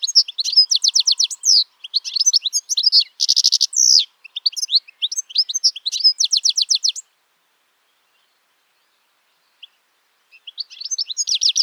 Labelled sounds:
European Goldfinch (Carduelis carduelis)
- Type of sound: song